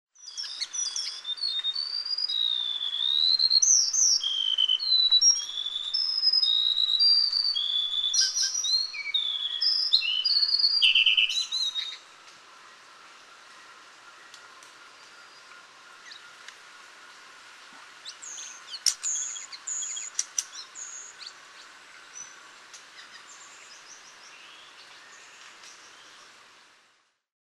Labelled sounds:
White-browed Shortwing (Brachypteryx montana)
- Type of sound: song
- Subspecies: erythrogyna
- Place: Mount Kinabalu lower slopes, Bukit Ular trail, Sabah, Borneo, Malaysia
- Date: 2017-02-05 09:30